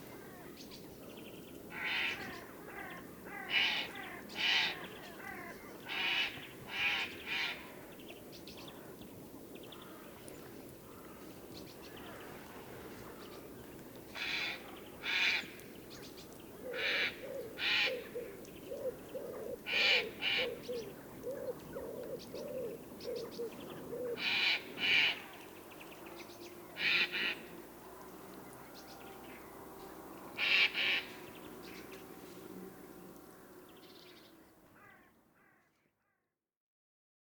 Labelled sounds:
Eurasian Jay (Garrulus glandarius)
- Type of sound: song